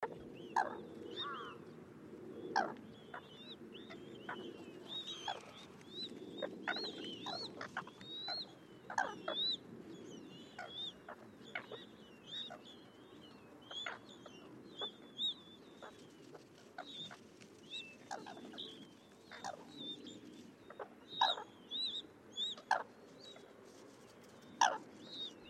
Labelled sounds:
Red-crowned Crane (Grus japonensis)
- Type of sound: call
- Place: Kushiro, Japan
- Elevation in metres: 40
- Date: 2015-01-20 14:00
- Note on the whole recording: grunt calls while feeding. High pitched calls are juvenile birds